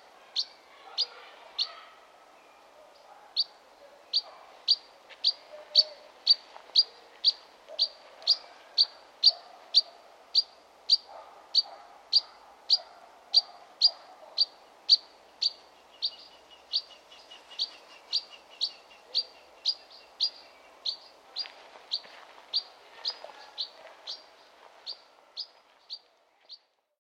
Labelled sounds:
European Pied Flycatcher (Ficedula hypoleuca)
- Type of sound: call